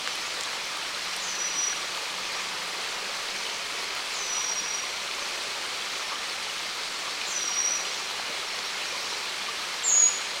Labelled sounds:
White-crowned Forktail (Enicurus leschenaulti)
- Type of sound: call
- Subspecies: sinensis
- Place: Dongzhai Nature Reserve, Henan Province, China
- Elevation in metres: 180
- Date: 2017-04-30 11:30
- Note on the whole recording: Fledged young vocalizing (begging?) to an adult, which eventually responds with several fast-paced calls